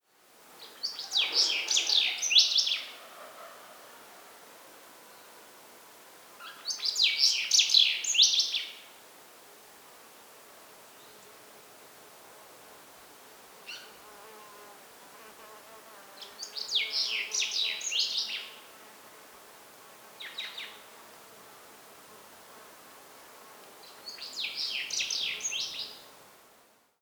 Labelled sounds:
House Bunting (Emberiza sahari)
- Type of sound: song
- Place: Oasis de Midès, Tamerza, Tozeur, Tunisia
- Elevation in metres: 360
- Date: 2016-02-20 11:30